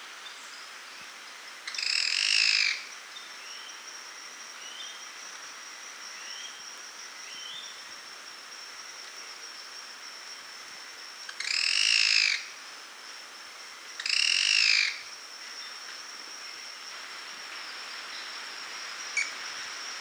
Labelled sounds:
Snethlage's Tody-Tyrant (Hemitriccus minor)
- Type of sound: call, song
- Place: Rio Guaporé, Reserva Extrativista de Curralinho, Costa Marques, Rondônia, Brazil
- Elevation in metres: 145
- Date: 2001-11-29 8:50
- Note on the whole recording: DCB 377-1, natural and after play-back